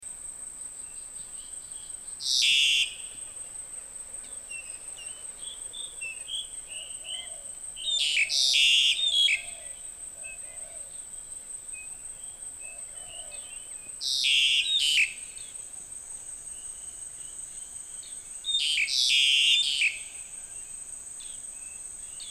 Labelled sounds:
Black-collared Starling (Gracupica nigricollis)
- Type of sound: call
- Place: Sorng Rokavorn Community Forest, Oddar Meanchey Province, Cambodia
- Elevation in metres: 50
- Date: 2010-11-22 07:00